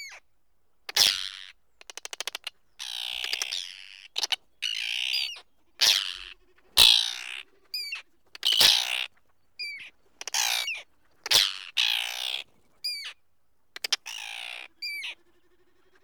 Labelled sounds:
Arctic Tern (Sterna paradisaea)